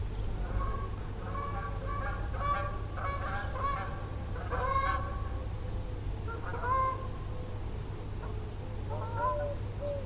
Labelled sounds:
Canada Goose (Branta canadensis)
- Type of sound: flight call
- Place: Roosendaal, Roosendaal, Noord-Brabant, Netherlands
- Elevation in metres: 10
- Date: 2020-09-02 09:35